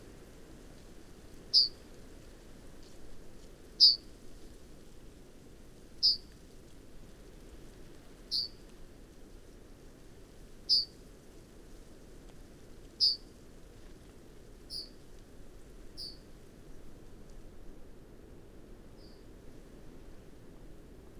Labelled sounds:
Yellowhammer (Emberiza citrinella)
- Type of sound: call
- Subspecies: citrinella
- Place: Ryedale District (near West Heslerton), North Yorkshire, England, United Kingdom
- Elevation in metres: 160
- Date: 2020-08-16 06:24